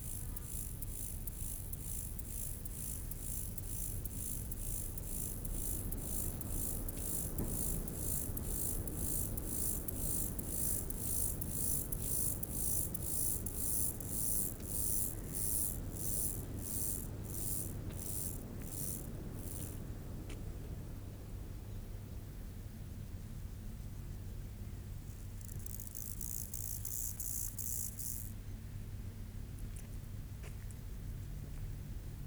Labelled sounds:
Chorthippus mollis
- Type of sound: full song